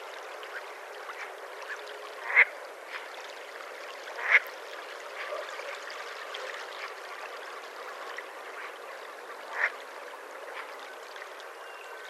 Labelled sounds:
Crested Duck (Lophonetta specularioides)
- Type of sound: call
- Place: Porvenir, Tierra del Fuego, XII Region, Chile
- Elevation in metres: 20
- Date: 2015-04-15 08:30